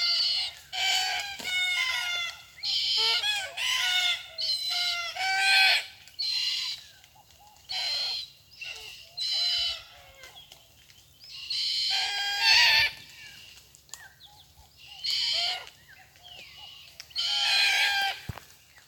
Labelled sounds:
Red-tailed Black Cockatoo (Calyptorhynchus banksii)
- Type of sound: call